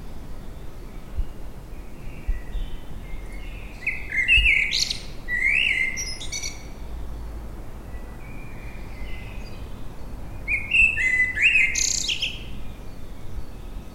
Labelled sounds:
Common Blackbird (Turdus merula)
- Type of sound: song